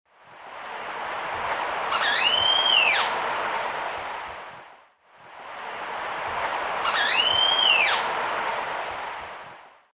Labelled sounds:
Plum-throated Cotinga (Cotinga maynana)
- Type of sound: call
- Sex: male
- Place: Pastaza: Kapawi area, Ecuador
- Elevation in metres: 250